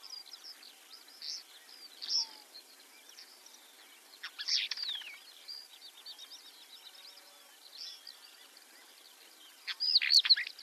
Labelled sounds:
Northern Wheatear (Oenanthe oenanthe)
- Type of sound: song